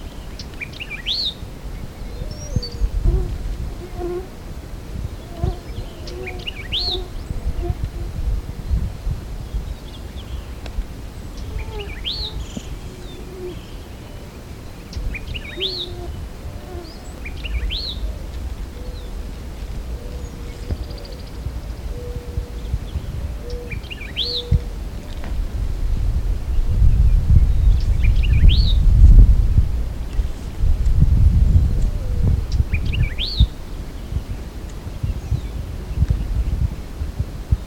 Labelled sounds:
White-eyed Vireo (Vireo griseus)
- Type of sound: song